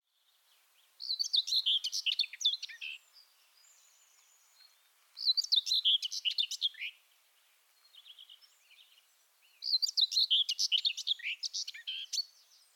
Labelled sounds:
Common Whitethroat (Curruca communis)
- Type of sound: song
- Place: Snieznik Massif Mts., Sudeten, Silesia, Poland
- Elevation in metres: 1200
- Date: 2023-06-05 11:40